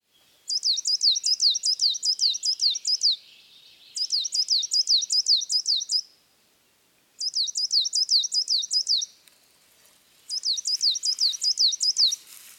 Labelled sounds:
Coal Tit (Periparus ater)
- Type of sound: song
- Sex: male
- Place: Noteć Forest, Greater Poland Voivodeship, Poland
- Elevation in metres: 70
- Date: 2022-06-08 10:30
- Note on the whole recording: pine forest, near the nest in a birch